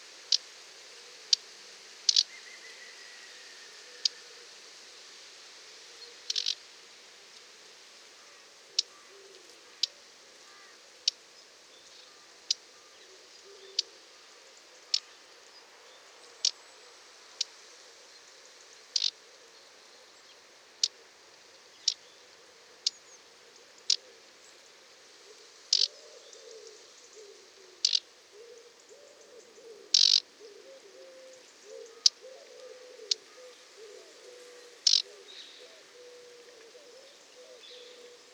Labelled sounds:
Marsh Warbler (Acrocephalus palustris)